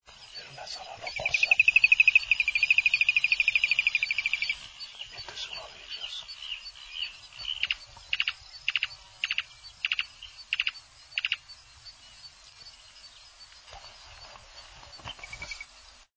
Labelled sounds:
Olive-crowned Crescentchest (Melanopareia maximiliani)
- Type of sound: alarm call, call, song
- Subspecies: argentina
- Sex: female, male
- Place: 10 km west of Santa María, Punilla, Córdoba, Argentina
- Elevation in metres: 750
- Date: 1984-01-24 08:30
- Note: Vocalizations of a pair with barely seen fledged chicks: song, possibly an alarm call, and last a soft call. Some intervals were shortened. One bird had an insect in the bill. Bunch grass and thorny scrub